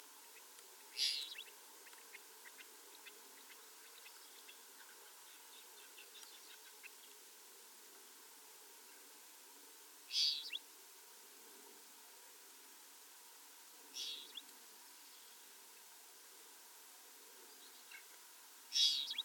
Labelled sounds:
Northern Wheatear (Oenanthe oenanthe)
- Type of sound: call, song, subsong
- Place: Arrondissement de Saint-Jean-de-Maurienne (near Val-Cenis), Savoie, Auvergne-Rhône-Alpes, France
- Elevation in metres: 2100
- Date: 2022-05-29 07:30